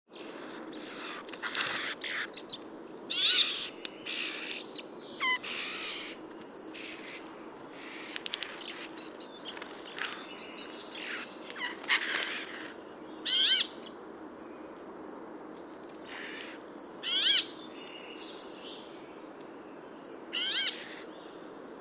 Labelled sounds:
Brambling (Fringilla montifringilla)
- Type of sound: alarm call
- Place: Kiruna, Lappland, Sweden
- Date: 2010-06-27 17:32
- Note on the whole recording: 1 par alarm for Siberian Jay